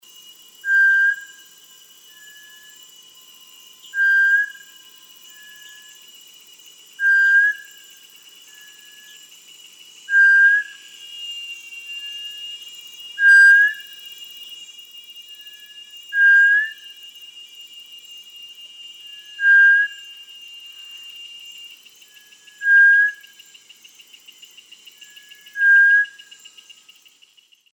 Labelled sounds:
Cinereous Tinamou (Crypturellus cinereus)
- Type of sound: song
- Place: Parque Nacional da Amazônia, Brazil
- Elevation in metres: 50
- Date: 2000-09-03 17:53